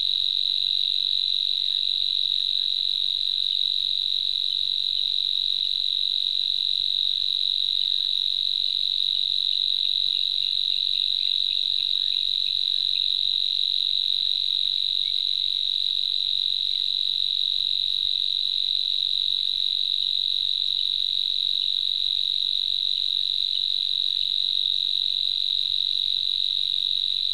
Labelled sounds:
Savi's Warbler (Locustella luscinioides)
- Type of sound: song